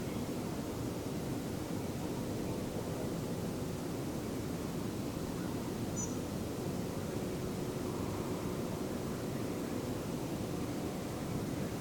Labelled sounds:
Spotted Flycatcher (Muscicapa striata)
- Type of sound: nocturnal flight call
- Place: Moeskroen, Henegouwen, Waals Gewest, Belgium
- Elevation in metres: 30
- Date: 2020-05-21 03:00